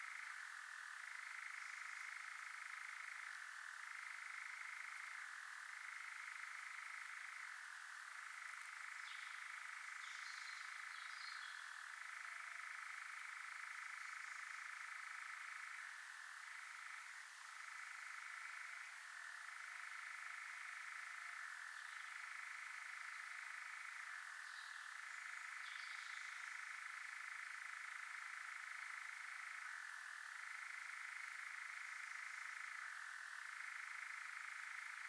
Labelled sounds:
European Nightjar (Caprimulgus europaeus)
- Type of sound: song
- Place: Wistinghauser Senne, Oerlinghausen, North Rhine-Westphalia, Germany
- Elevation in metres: 200
- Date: 2021-06-25 22:37
- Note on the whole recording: European nightjar (Caprimulgus europaeus) song, background European robin (Erithacus rubecula) at 0:09. Highpass-filter (36db)